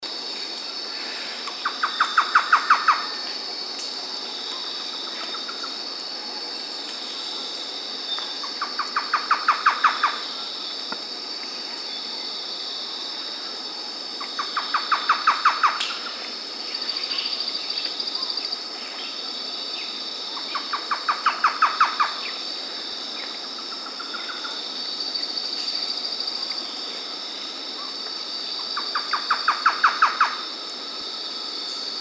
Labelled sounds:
Orange-breasted Trogon (Harpactes oreskios)
- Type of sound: song
- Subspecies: dulitensis
- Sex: male
- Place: Bakalalan to Mt Murud trail, Sarawak, Malaysia
- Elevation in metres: 1150
- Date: 2014-04-13 08:21
- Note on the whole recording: Response of XC207813 to playback. Same bird as XC207814